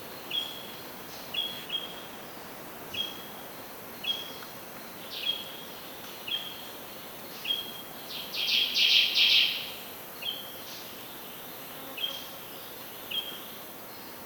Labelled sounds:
Evergreen Forest Warbler (Bradypterus lopezi)
- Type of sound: call